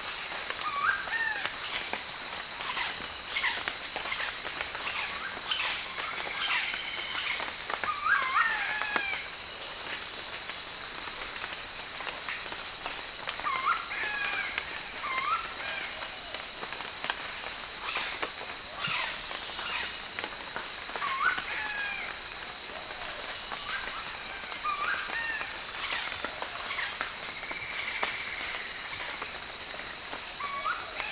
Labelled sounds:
Scaly-breasted Woodpecker (Celeus grammicus)
- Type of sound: song